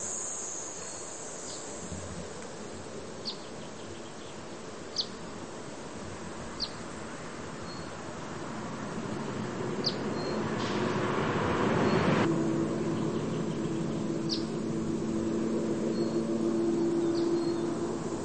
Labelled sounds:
Eastern Bonelli's Warbler (Phylloscopus orientalis)
- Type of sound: call
- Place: Akseki, Antalya, Turkey
- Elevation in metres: 1300
- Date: 2001-06-02 10:30